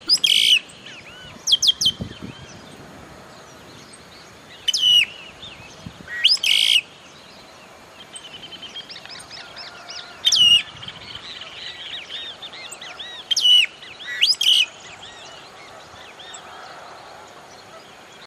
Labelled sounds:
Yellow-rumped Marshbird (Pseudoleistes guirahuro)
- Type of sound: song
- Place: Içara, Içara, Santa Catarina, Brazil
- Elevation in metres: 50
- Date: 2011-08-28 08:00